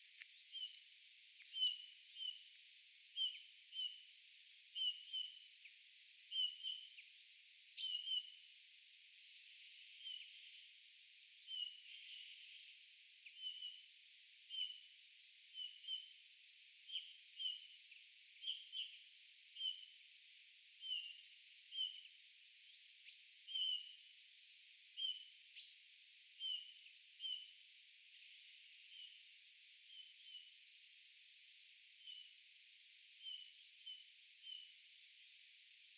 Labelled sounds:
Eurasian Bullfinch (Pyrrhula pyrrhula)
- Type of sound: call
- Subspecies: europaea
- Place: Büllingen, Liège, Wallonie, Belgium
- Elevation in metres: 480
- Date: 2020-08-28 08:30